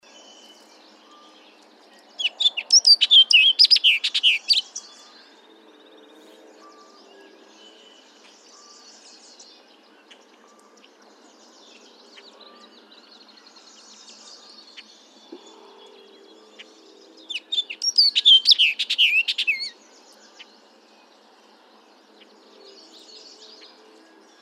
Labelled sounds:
Orchard Oriole (Icterus spurius)
- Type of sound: song
- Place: Ohio, Ottawa NWR, United States
- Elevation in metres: 170
- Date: 2014-05-12 08:30
- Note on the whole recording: Bird observed in tree from 40 feet away. Bird was moving from tree to tree. This was an immature male. Weather was 60 degrees F, partly cloudy. Equipment used: Amplified Wildtronics Parabolic Microphone, Tascam DR-05 Editing: 200Hz low cut filter